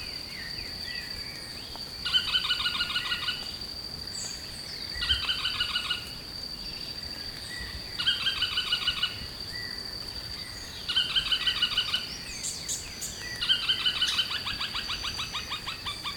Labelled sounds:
White-eyed Foliage-gleaner (Automolus leucophthalmus)
- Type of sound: song